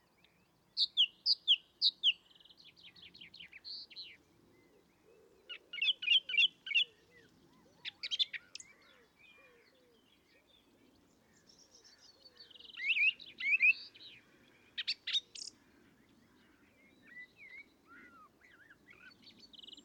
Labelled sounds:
Song Thrush (Turdus philomelos)
- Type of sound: song